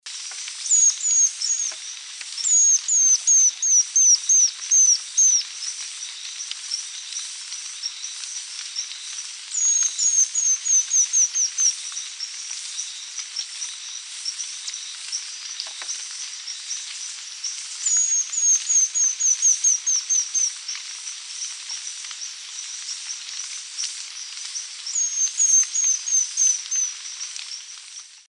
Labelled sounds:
White-eyed Stipplethroat (Epinecrophylla leucophthalma)
- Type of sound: song
- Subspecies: leucophthalma
- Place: Reserva Extrativista Alto Juruá. Lago Ceará, Brazil
- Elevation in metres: 225
- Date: 1999-09-21 12:35